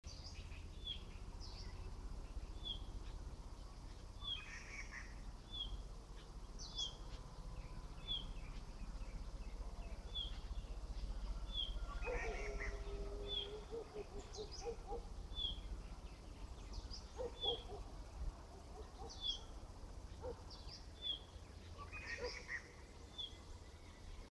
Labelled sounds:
Blue-capped Rock Thrush (Monticola cinclorhyncha)
- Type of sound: call
- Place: Shanti Stupa, Pokhara, Nepal
- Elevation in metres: 1200
- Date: 2017-04-09 07:23